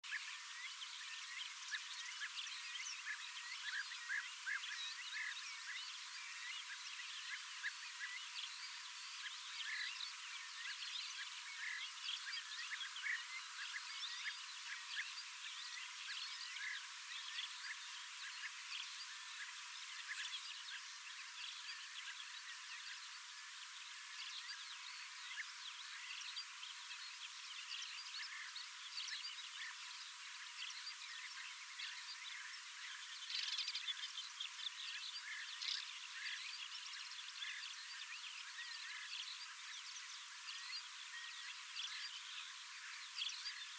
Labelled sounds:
Tawny Pipit (Anthus campestris)
- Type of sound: song
- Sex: male
- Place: Yrgyz District, Aktobe, Kazakhstan
- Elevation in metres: 120
- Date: 2014-05-17 04:30